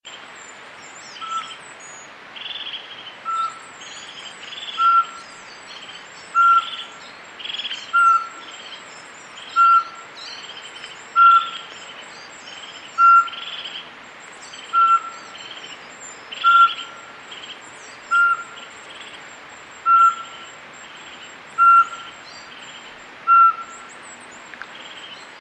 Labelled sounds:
Eurasian Pygmy Owl (Glaucidium passerinum)
- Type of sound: song
- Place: Chartreuse mountains, France
- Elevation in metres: 1400
- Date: 2011-02-11 08:00